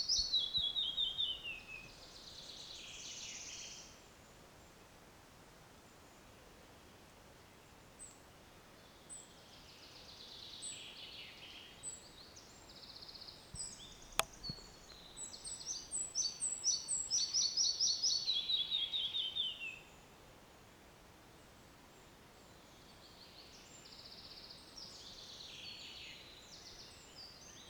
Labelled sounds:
Red-breasted Flycatcher (Ficedula parva)